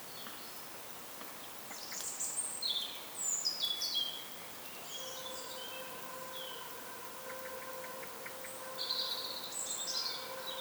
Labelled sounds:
Common Blackbird (Turdus merula)
- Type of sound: alarm call